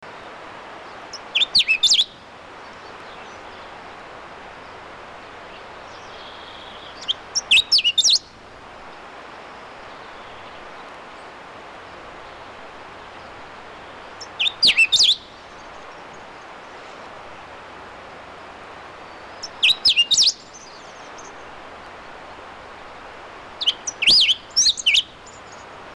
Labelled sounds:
Golden-billed Saltator (Saltator aurantiirostris)
- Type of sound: song
- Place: Rio Velille en Chamaca, Chumbivilcas - Cusco, Peru
- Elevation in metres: 3475
- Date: 2008-10-21 06:00